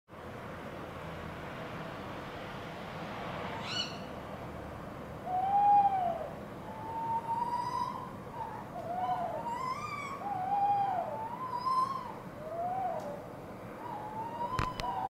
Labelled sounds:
Tawny Owl (Strix aluco)
- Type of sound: call, song
- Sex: female, male
- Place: San Vito Lo Capo (near Macari), Provincia di Trapani, Sicilia, Italy
- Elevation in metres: 40
- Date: 2016-03-09 22:00